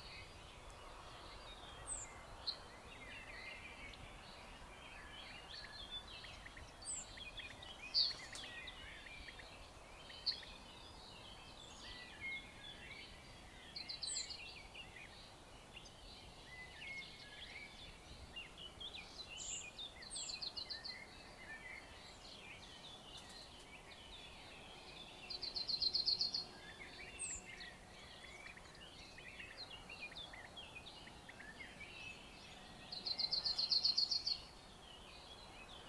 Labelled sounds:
Yellowhammer (Emberiza citrinella)